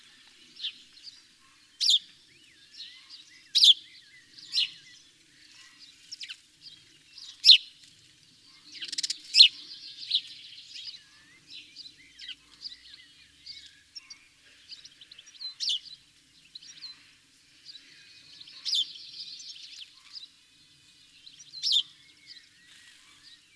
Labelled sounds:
House Sparrow (Passer domesticus)
- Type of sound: call, song
- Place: Graignes-Mesnil-Angot, Manche, Normandie, France
- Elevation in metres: 30
- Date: 2019-04-23 14:00